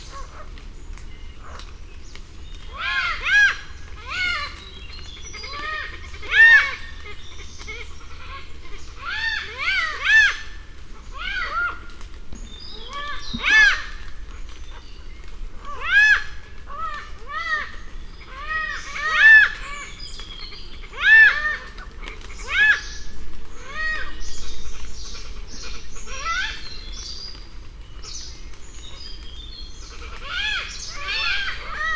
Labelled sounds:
Malabar Pied Hornbill (Anthracoceros coronatus)
- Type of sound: call